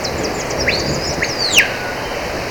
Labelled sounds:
Screaming Piha (Lipaugus vociferans)
- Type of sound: song
- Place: La Selva Lodge, Sucumbios/Napo, Ecuador
- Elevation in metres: 230
- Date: 1991-02-11